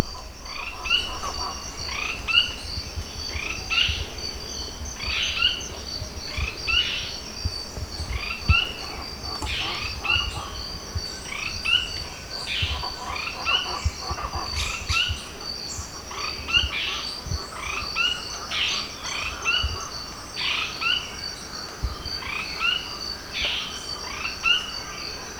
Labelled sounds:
Chestnut-throated Spinetail (Synallaxis cherriei)
- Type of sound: song
- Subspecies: saturata
- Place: Quebrada Mishquiyacu, Moyobamba, San Martin, Peru
- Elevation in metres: 1100
- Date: 2022-11-12 06:30